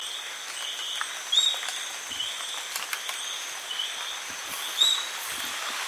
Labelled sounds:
White Hawk (Pseudastur albicollis)
- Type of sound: call
- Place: Roura, Beauséjour, French Guiana
- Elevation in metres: 10
- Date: 2019-05-05 08:30
- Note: One juvenile calling with adult at proximity